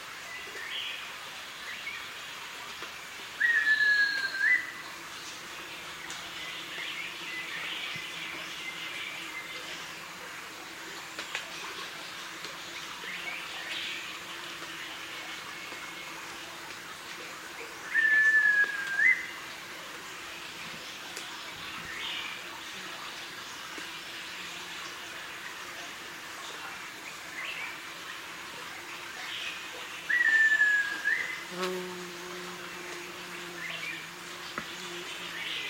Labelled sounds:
Eared Pitta (Hydrornis phayrei)
- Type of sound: song
- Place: Kaeng Krachan National Park, Ban Krang, KM 15-18, Phetchaburi, Thailand
- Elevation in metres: 320
- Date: 2015-03-12 15:30